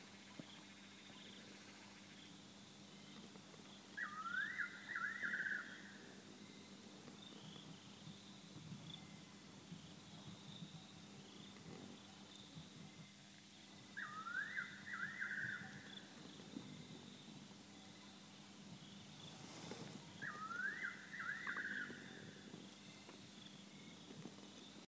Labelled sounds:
Fiery-necked Nightjar (Caprimulgus pectoralis)